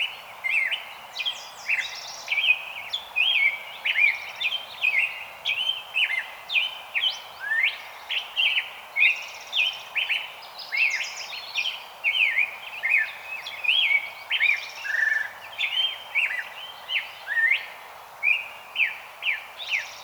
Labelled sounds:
Black-headed Grosbeak (Pheucticus melanocephalus)
- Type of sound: song